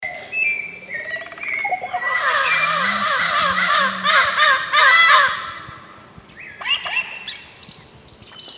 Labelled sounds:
Festive Amazon (Amazona festiva)
- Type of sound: flight call
- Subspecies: festiva
- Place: Baixo Rio Anauá, Parque Nacional do Viruá, Caracaraí, Roraima, Brazil
- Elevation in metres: 50
- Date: 2012-01-21 07:00